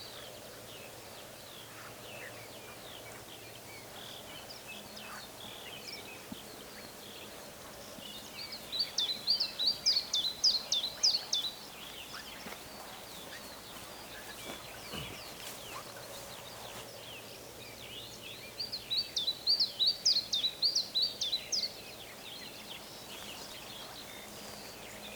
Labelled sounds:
Common Chiffchaff (Phylloscopus collybita)
- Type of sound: song